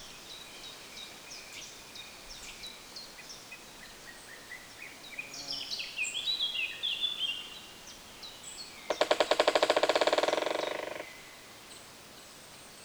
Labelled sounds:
White-backed Woodpecker (Dendrocopos leucotos)
- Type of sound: drumming